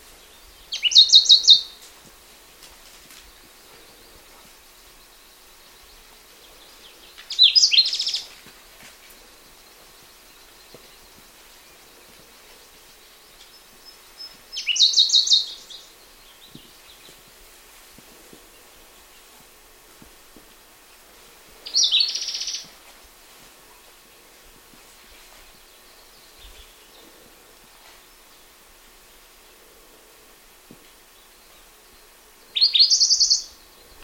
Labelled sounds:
Martens's Warbler (Phylloscopus omeiensis)
- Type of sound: song
- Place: Foping Nature Reserve, Qinling Mountains, Shaanxi, China
- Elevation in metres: 1600
- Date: 2015-05-27 09:00